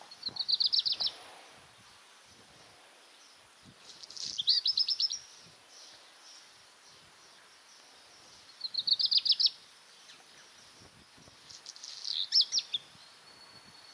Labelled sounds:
Black Redstart (Phoenicurus ochruros)
- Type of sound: song
- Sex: male
- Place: Castelo Rodrigo, Figueira de Castelo Rodrigo, Guarda, Portugal
- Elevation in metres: 800
- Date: 2015-06-06 09:00